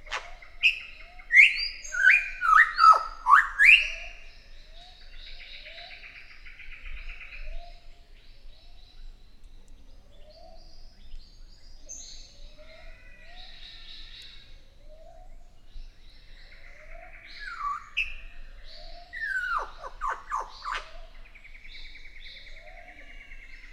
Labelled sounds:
Albert's Lyrebird (Menura alberti)
- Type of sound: song